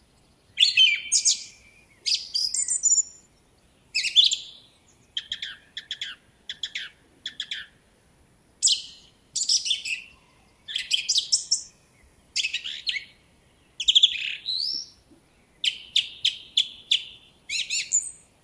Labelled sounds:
Song Thrush (Turdus philomelos)
- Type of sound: song